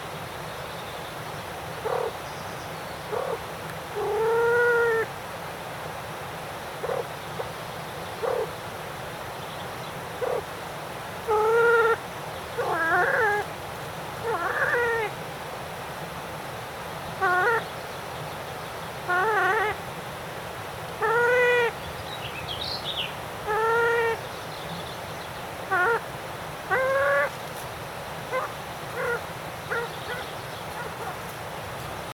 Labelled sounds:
Ruffed Grouse (Bonasa umbellus)
- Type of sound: call